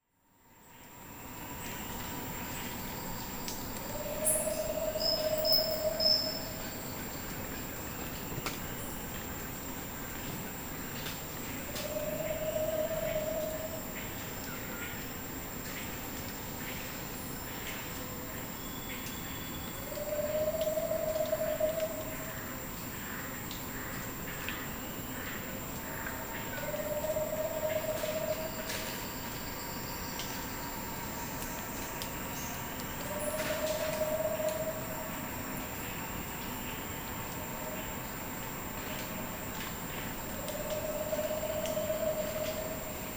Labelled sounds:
Golden-whiskered Barbet (Psilopogon chrysopogon)
- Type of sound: song
- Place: Trail to Krung Ching Waterfall, Khao Luang National Park, Thailand
- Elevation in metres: 300
- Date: 2016-04-20 18:00
- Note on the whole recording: Called for about 15 mins like this at dusk